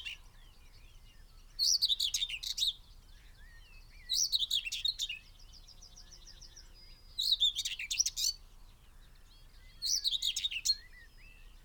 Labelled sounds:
Common Whitethroat (Curruca communis)
- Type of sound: song